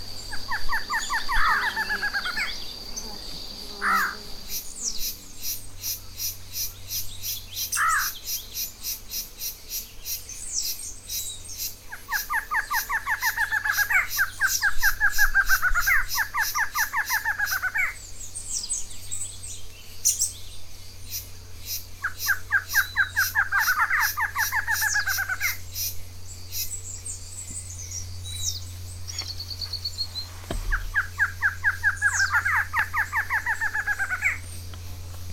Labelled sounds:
Barred Antshrike (Thamnophilus doliatus)
- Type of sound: call, song
- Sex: female, male
- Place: Botucatu, São Paulo, Brazil
- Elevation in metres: 850
- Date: 2018-11-15 11:00